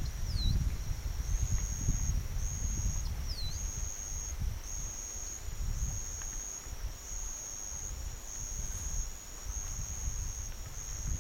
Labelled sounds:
Spot-tailed Nightjar (Hydropsalis maculicaudus)
- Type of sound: song